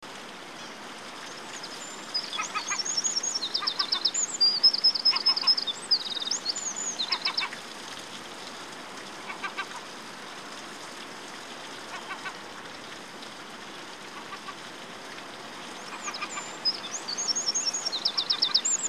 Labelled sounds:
Eurasian Wren (Troglodytes troglodytes)
- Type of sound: song
- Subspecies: borealis
- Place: Denmark Streymoy, Denmark
- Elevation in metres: 480
- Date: 1996-06-01